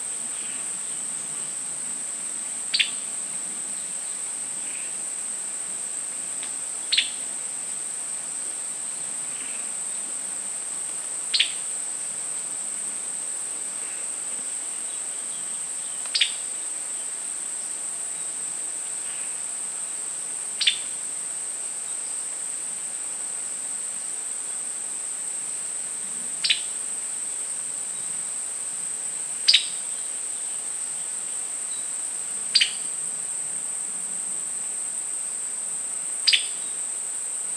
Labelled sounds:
Summer Tanager (Piranga rubra)
- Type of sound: call